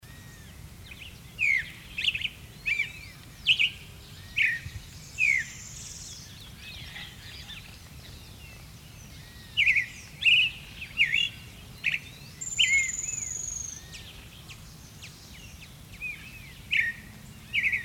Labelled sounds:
Creamy-bellied Thrush (Turdus amaurochalinus)
- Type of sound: song
- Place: Salta: Vaqueros, 12 km N Salta, Argentina
- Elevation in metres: 1300
- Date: 2012-11-02 07:30
- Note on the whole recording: Garden tree